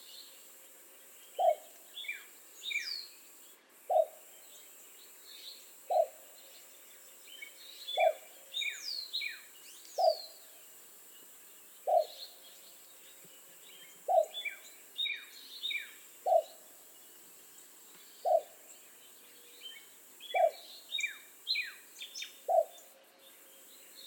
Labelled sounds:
Russet-crowned Motmot (Momotus mexicanus)
- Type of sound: call